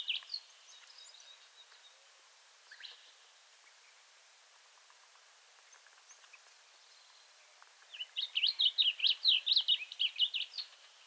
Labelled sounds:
Curve-billed Thrasher (Toxostoma curvirostre)